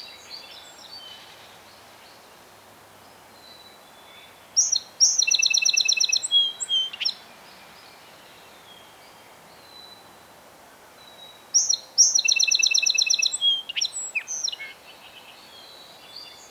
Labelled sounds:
Song Sparrow (Melospiza melodia)
- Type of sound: song